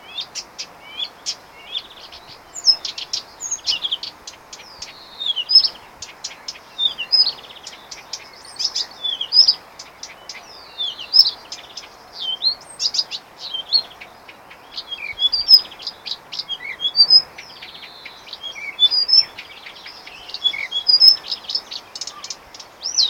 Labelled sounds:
Blyth's Reed Warbler (Acrocephalus dumetorum)
- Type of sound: song